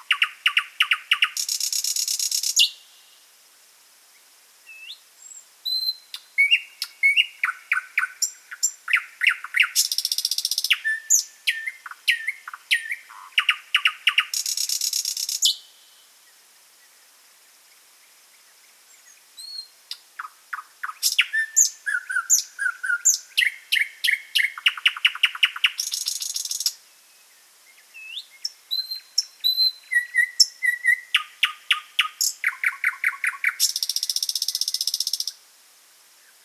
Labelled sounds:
Thrush Nightingale (Luscinia luscinia)
- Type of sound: song